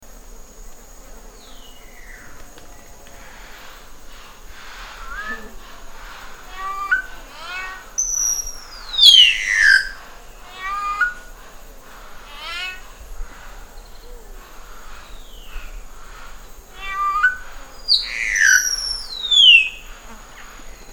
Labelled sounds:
Long-tailed Myna (Mino kreffti)
- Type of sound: call
- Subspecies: sanfordi
- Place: Mt Austen, Guadalcanal, Solomon Islands
- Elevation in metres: 300
- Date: 2015-09-20 08:56